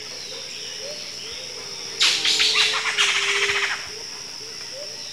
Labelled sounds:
Black-headed Saltator (Saltator atriceps)
- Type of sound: song
- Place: Rancho Cielito, Tamaulipas 100 -, Mexico
- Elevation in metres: 1000
- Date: 2000-06-04 07:00